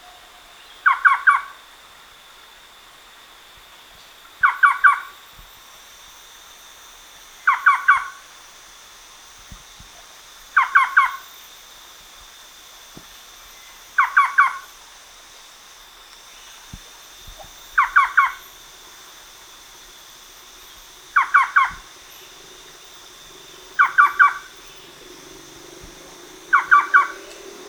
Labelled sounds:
Orange-breasted Trogon (Harpactes oreskios)
- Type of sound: song
- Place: Radar Station Road, Khao Yai National Park, Thailand
- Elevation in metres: 750
- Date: 2021-08-19 09:00